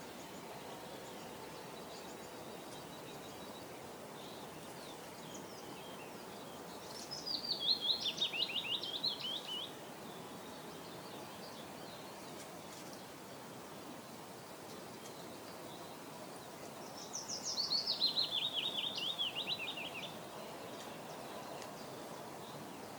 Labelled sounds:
Willow Warbler (Phylloscopus trochilus)
- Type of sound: song